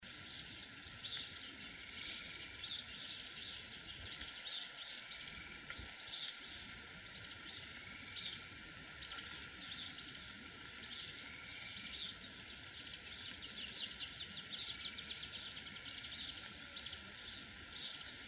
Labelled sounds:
Mountain Elaenia (Elaenia frantzii)
- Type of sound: call, song
- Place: Bogotá, Cerros orientales, Pico Águila, Senderos NE a SE de Monserrate, Colombia
- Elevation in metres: 2750
- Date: 2020-06-28 05:47